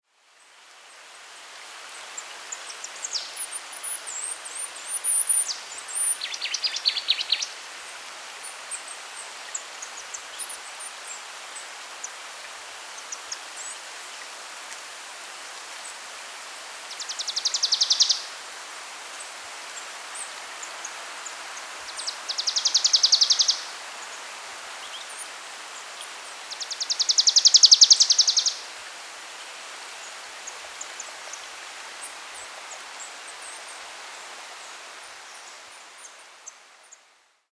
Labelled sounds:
Marsh Tit (Poecile palustris)
- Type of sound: song
- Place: Naturpark Stromberg-Heuchelberg, Baden-Württemberg, Germany
- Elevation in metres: 340
- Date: 2015-01-26
- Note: Afternoon in deciduous forest. Snow